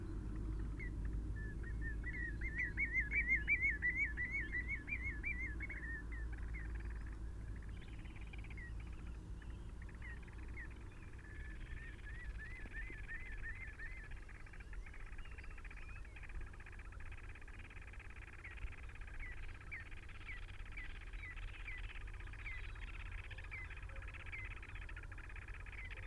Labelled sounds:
Common Redshank (Tringa totanus)
- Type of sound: call
- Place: Dervaig, Argyll and Bute, United Kingdom
- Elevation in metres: 0
- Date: 2015-04-17 21:14
- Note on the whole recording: Redshank calls ... not filtered ... parabolic ... birds in cop